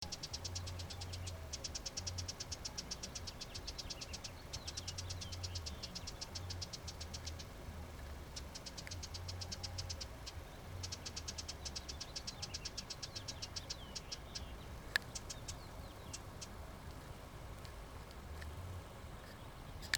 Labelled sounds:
Ruby-crowned Kinglet (Corthylio calendula)
- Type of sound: alarm call
- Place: Lake Skinner County Park, Riverside County, California, United States
- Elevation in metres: 460
- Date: 2016-02-19 15:30
- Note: Agitated